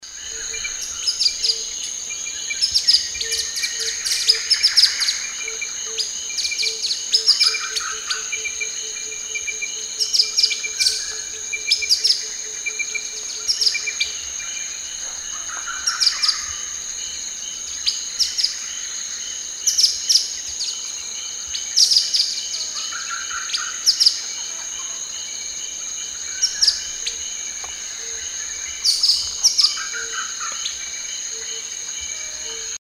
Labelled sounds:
Spotted Greenbul (Ixonotus guttatus)
- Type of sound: call
- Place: Campo Ma'an Reserve, Cameroon
- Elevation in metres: 100
- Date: 2012-03-26
- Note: a small group of birds moving along the edge of the road in primary forest